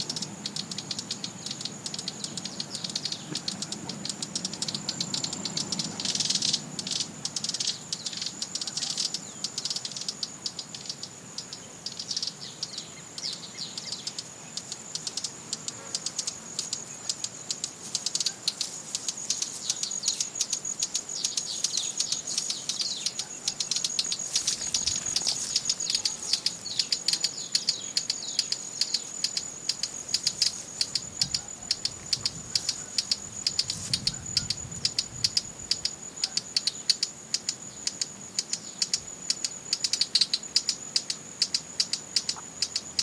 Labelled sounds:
Green Kingfisher (Chloroceryle americana)